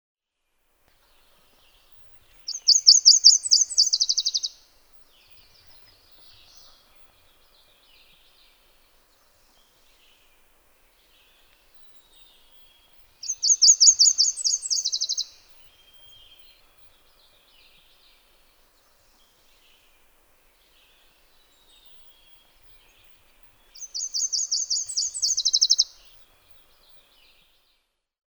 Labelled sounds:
Nashville Warbler (Leiothlypis ruficapilla)
- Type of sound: Song
- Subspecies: ruficapilla
- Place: East Inlet Road, Coos Co., New Hampshire, United States
- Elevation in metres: 595
- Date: 2010-05-29 8:30